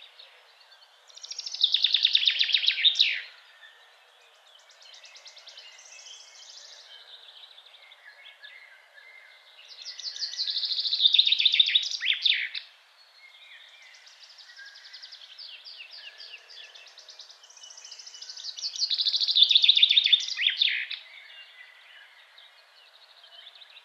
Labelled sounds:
Common Chaffinch (Fringilla coelebs)
- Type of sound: song